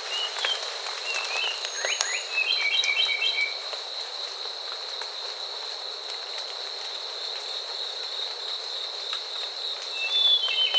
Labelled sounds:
Ryukyu Robin (Larvivora komadori)
- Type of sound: song